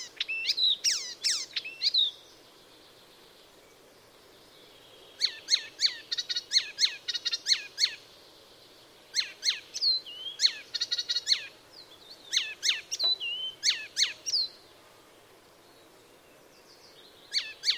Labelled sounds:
Icterine Warbler (Hippolais icterina)
- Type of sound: song